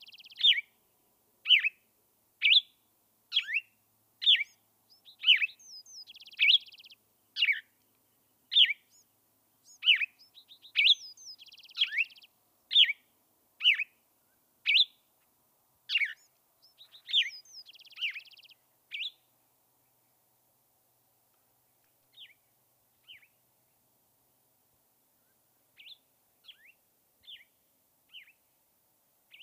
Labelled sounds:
Grey Vireo (Vireo vicinior)
- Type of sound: song